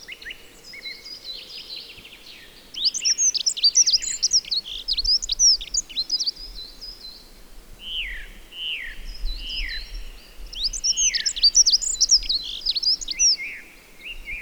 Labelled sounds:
Dunnock (Prunella modularis)